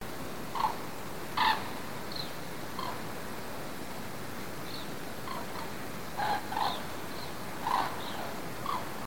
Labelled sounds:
Common Crane (Grus grus)
- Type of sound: nocturnal flight call
- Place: Kreisfreie Stadt Kaiserslautern (near Kaiserslautern), Rheinland-Pfalz, Germany
- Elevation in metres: 280
- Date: 2020-10-18 22:30